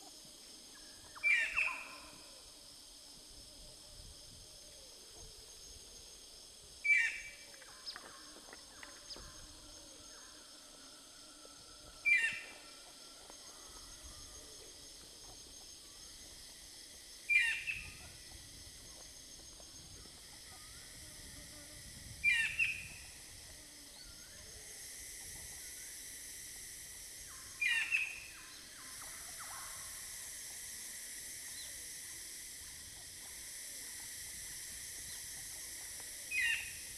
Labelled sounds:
Hook-billed Kingfisher (Melidora macrorrhina)
- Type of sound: song
- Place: Km14 Boystown Road, Kiunga, Western Province, Papua New Guinea
- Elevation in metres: 30
- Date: 2014-09-24 09:00
- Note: Same bird after play-back